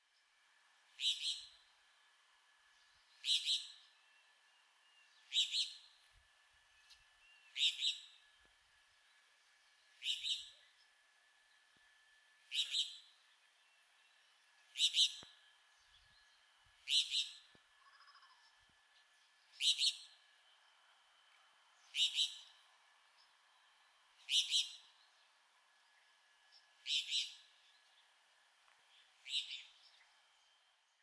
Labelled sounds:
Yellow-billed Shrike (Corvinella corvina)
- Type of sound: call
- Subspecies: corvina
- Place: Lac Rose, Rufisque, Senegal
- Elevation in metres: 2
- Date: 2015-08-08 13:00
- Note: Same bird as XC267253